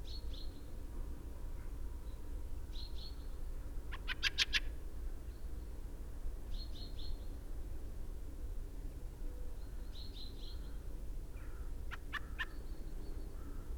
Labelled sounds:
Fieldfare (Turdus pilaris)